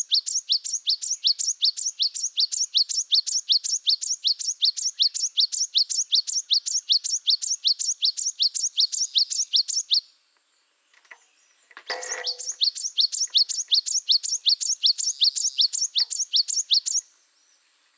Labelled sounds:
Japanese Tit (Parus minor)
- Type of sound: song